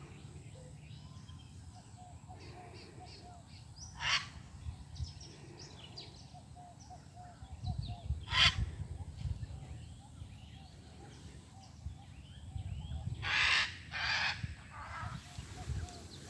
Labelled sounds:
Sulphur-crested Cockatoo (Cacatua galerita)
- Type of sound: call